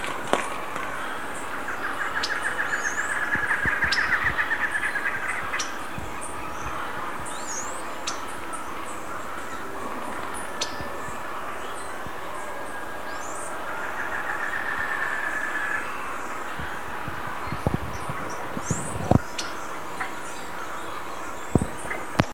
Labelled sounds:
Northern Waterthrush (Parkesia noveboracensis)
- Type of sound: call